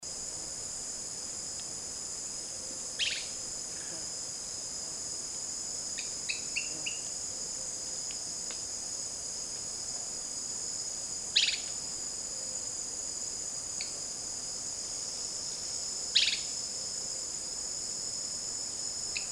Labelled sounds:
Stripe-necked Tody-Tyrant (Hemitriccus striaticollis)
- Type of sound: song
- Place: Caño Lagunilla - Morelia, Caquetá, Colombia
- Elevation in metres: 240
- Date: 2021-12-12 16:00